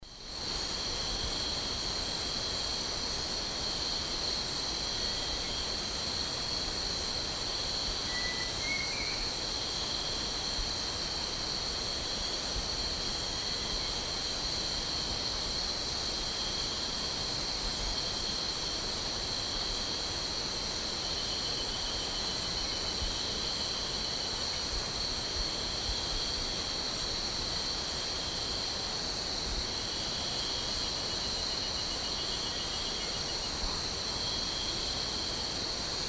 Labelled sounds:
Hook-billed Kingfisher (Melidora macrorrhina)
- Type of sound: song
- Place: Madang Province, Papua New Guinea
- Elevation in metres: 460
- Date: 2015-07-03 02:00
- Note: Heard at 2am during the night, call identified as Hook-billed Kingfisher by Bruce Beehler. Around second 8 is the best vocalization